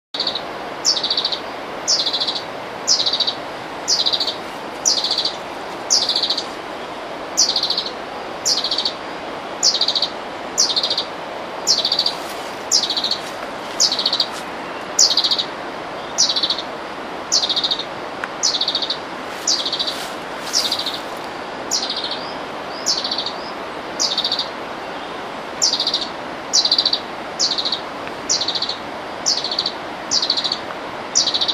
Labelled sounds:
Mountain Wren (Troglodytes solstitialis)
- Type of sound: song
- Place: Baños de Agua Santa, Cantón Baños, Tungurahua, Ecuador
- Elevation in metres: 2401
- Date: 2016-04-25 7:48
- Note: quick rapid calls 4/25.7:48am.lowpoint